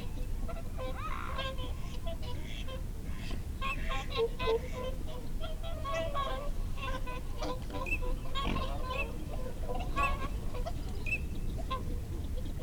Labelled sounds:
Whooper Swan (Cygnus cygnus)